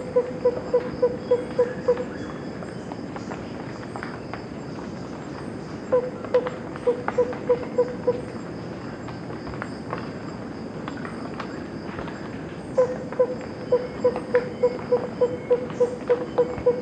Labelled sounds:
Red-crowned Barbet (Psilopogon rafflesii)
- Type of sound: call